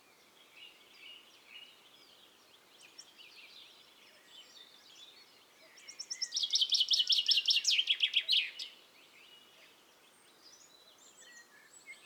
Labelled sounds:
Common Chaffinch (Fringilla coelebs)
- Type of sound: song